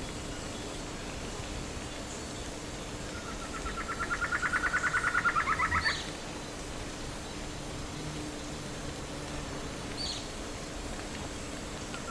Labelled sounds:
Amazonian Antshrike (Thamnophilus amazonicus)